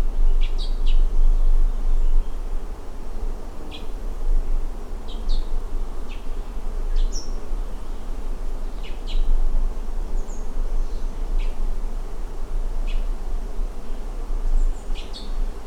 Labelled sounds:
Common Blackbird (Turdus merula)